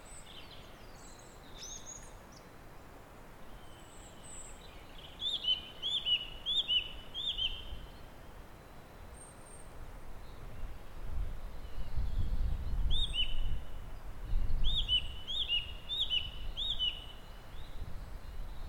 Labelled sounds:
Song Thrush (Turdus philomelos)
- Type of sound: song